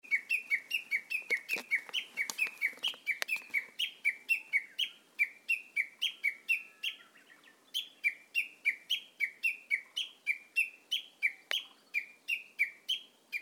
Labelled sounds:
Japanese Bush Warbler (Horornis diphone)
- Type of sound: call, song
- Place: Mt Hachimantai, Iwate Prefecture, Japan
- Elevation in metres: 1600
- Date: 2014-06-30 02:30
- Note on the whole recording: This is Cettia diphone, with recording at the middle of crescendo of tiktikatiktika and followed by the usual phrase of whistle and gobi ju